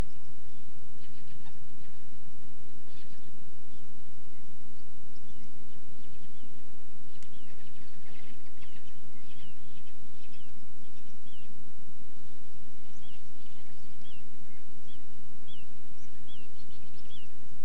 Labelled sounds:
Little Ringed Plover (Charadrius dubius)
- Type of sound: call
- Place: Carne, Wexford, County Wexford, Ireland
- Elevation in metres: 0
- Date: 2022-08-26 07:00